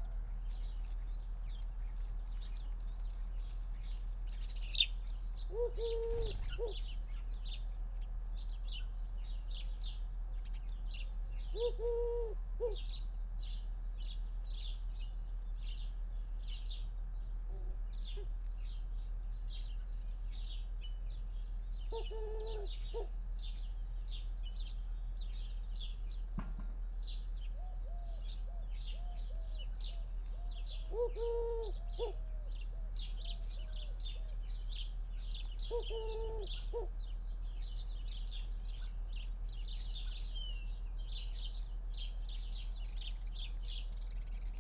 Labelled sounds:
Eurasian Collared Dove (Streptopelia decaocto)